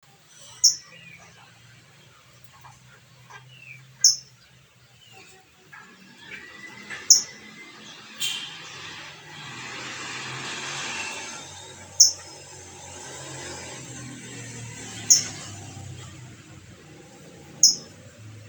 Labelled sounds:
Saffron Finch (Sicalis flaveola)
- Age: adult
- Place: Los Esteros (near Manta), Manta, Manabí, Ecuador
- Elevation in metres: 20
- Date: 2021-12-06 09:50